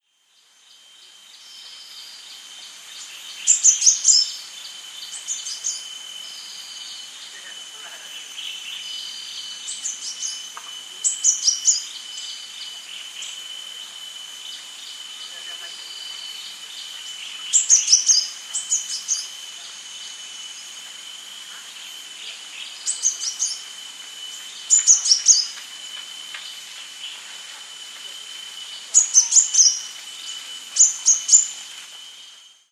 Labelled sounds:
Crimson Sunbird (Aethopyga siparaja)
- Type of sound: song
- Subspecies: siparaja
- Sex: male
- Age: adult
- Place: Central Catchment Nature Reserve, Singapore
- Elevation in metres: 60
- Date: 2020-02-26 11:00